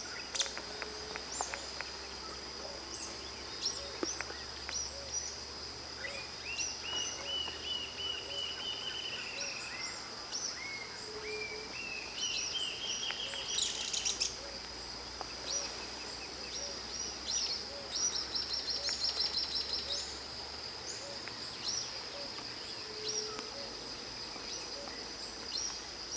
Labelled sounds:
Minas Gerais Tyrannulet (Phylloscartes roquettei)
- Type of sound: song